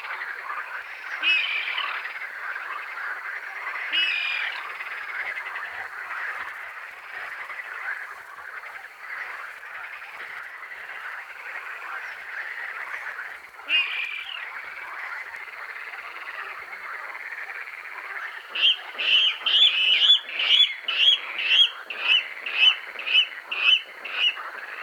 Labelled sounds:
Water Rail (Rallus aquaticus)
- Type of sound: call